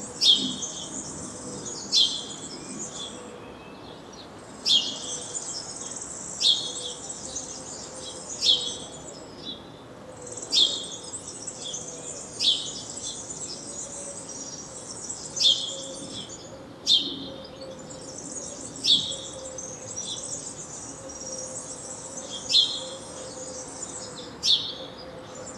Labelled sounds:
House Sparrow (Passer domesticus)
- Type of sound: call